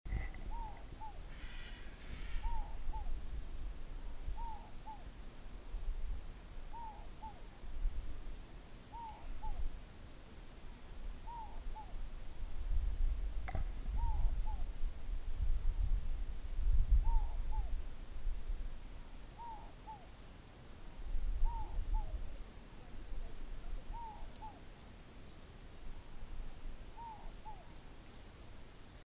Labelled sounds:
Inca Dove (Columbina inca)
- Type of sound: song
- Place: Portal, Cochise County, Arizona, United States
- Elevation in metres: 1500
- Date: 2016-08-17 09:00
- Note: Editing: None Equipment: Olympus WS-822 digital recorder with Audio-technica ATR 6550 shotgun